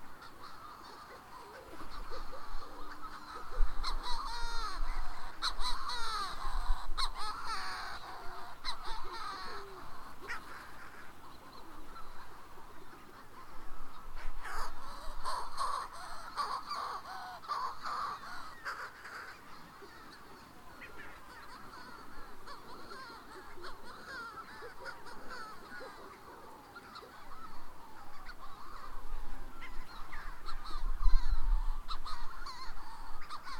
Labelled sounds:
Manx Shearwater (Puffinus puffinus)